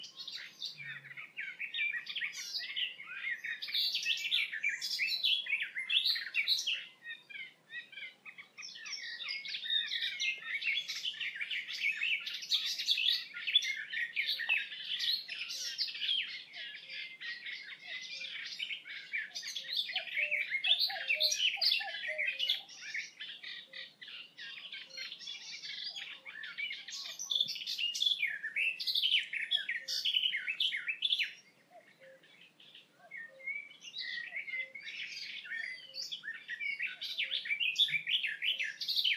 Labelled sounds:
Garden Warbler (Sylvia borin)
- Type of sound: song
- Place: Oder-Spree (near Storkow (Mark)), Brandenburg, Germany
- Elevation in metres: 40
- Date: 2021-06-17 04:13